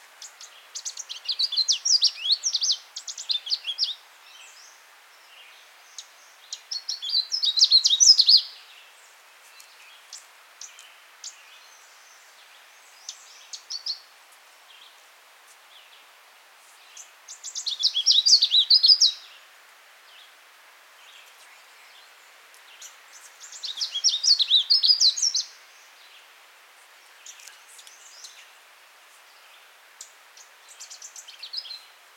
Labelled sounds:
Canada Warbler (Cardellina canadensis)
- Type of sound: song